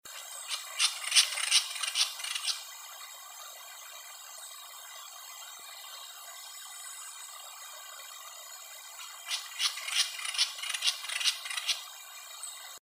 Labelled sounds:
Black-crowned Tityra (Tityra inquisitor)
- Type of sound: song
- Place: praia do Buriti, Palmas, Tocantins, Brazil
- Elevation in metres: 240
- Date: 2014-06-01 08:00